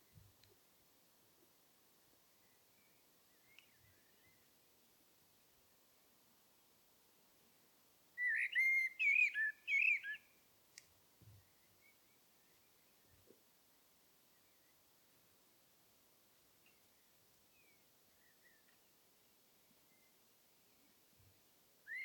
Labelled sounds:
Common Blackbird (Turdus merula)
- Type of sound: song